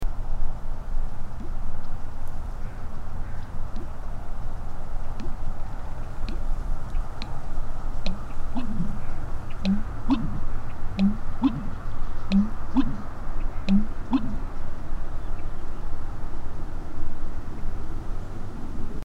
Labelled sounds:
American Bittern (Botaurus lentiginosus)
- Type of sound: song
- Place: Swan Lake, Victoria, Vancouver Island, BC, Canada
- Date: 2013-03-23 12:07